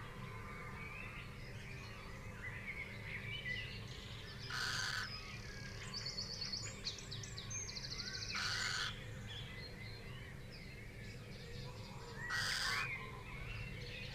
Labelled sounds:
Little Owl (Athene noctua)
- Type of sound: call